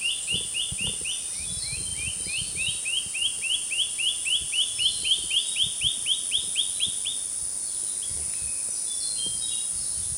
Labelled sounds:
Wing-banded Antbird (Myrmornis torquata)
- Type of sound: call